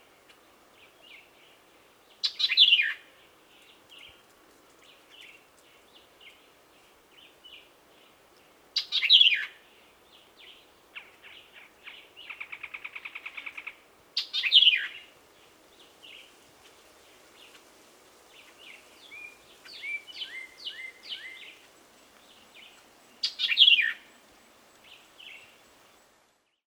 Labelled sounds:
White-eyed Vireo (Vireo griseus)
- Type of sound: song